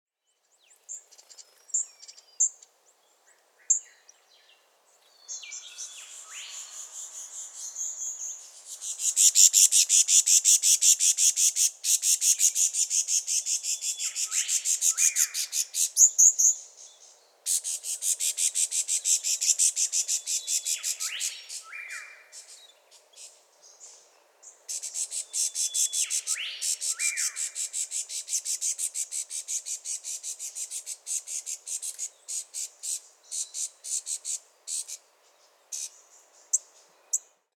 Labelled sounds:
Tasmanian Scrubwren (Sericornis humilis)
- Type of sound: call
- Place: Ida Bay, Huon Valley Council, Tasmania, Australia
- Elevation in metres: 40
- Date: 2020-11-18 09:30